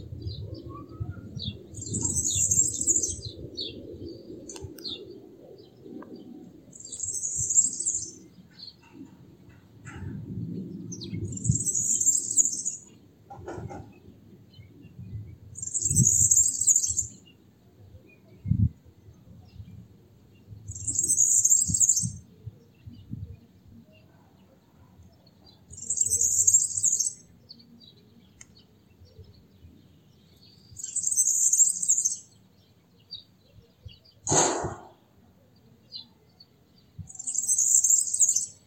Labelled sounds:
European Serin (Serinus serinus)
- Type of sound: song